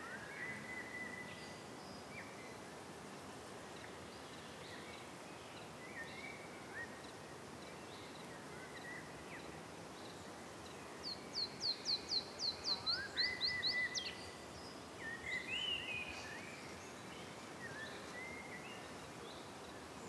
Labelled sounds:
Common Chiffchaff (Phylloscopus collybita)